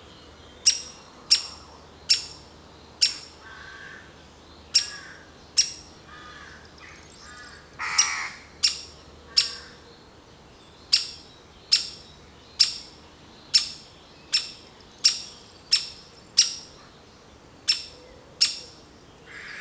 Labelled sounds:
Great Spotted Woodpecker (Dendrocopos major)